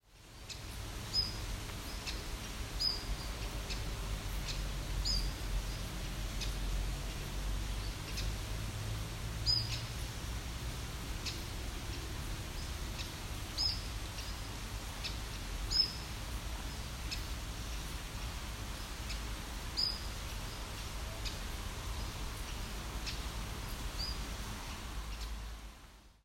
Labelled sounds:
Common Chiffchaff (Phylloscopus collybita)
- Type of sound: call
- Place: Tobel, Schlins, Vorarlberg, Austria
- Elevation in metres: 550
- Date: 2022-08-04 14:00